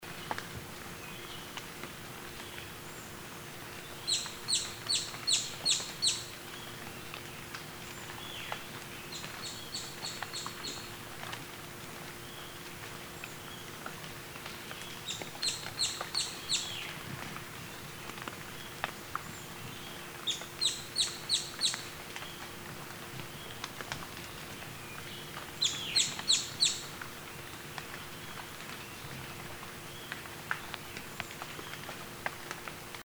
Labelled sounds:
Streak-capped Treehunter (Thripadectes virgaticeps)
- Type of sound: song
- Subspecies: sumaco
- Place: Napo: "Estación Científica Guaycuyacu", ca. 3 km S Cosanga, Ecuador
- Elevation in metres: 2110
- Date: 2010-08-18 06:15